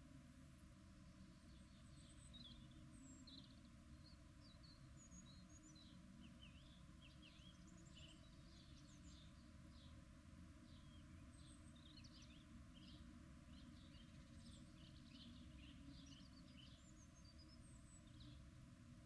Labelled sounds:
Song Thrush (Turdus philomelos)
- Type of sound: song